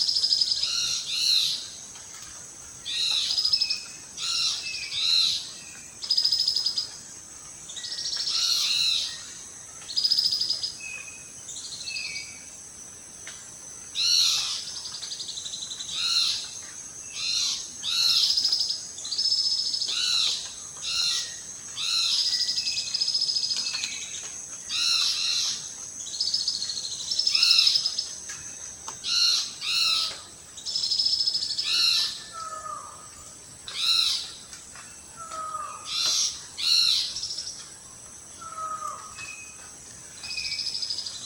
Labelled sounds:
Blue-crowned Manakin (Lepidothrix coronata)
- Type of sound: song